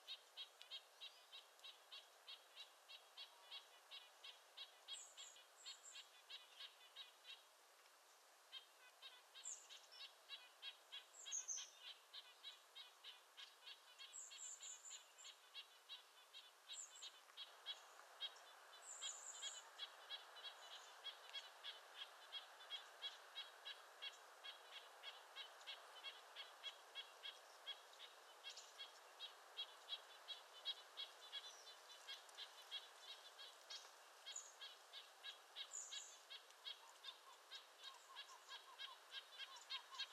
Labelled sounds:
Mountain Pygmy Owl (Glaucidium gnoma)
- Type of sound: call